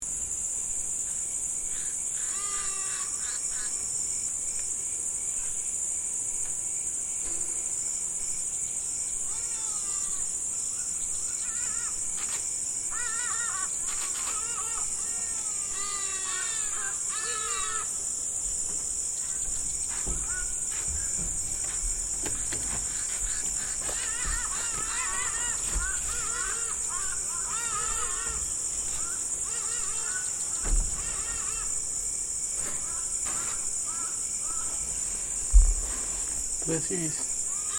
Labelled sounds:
Hadada Ibis (Bostrychia hagedash)
- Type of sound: song
- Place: Lobeke National Park, Gran Savanna, platform, Cameroon
- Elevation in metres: 400
- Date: 2019-03-14 16:30